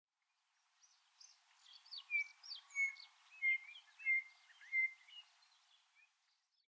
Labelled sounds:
Pririt Batis (Batis pririt)
- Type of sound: call
- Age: adult
- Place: City of Matlosana (near Klerksdorp), Southern DC, North West, South Africa
- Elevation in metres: 1400
- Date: 2022-03-19 07:00
- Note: Calling from scattered thorn trees